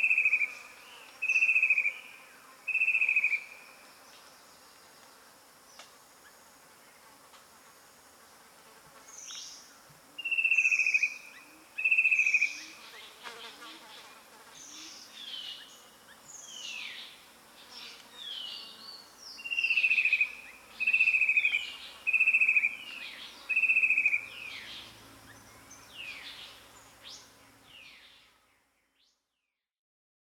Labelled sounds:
Chestnut-breasted Cuckoo (Cacomantis castaneiventris)
- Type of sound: call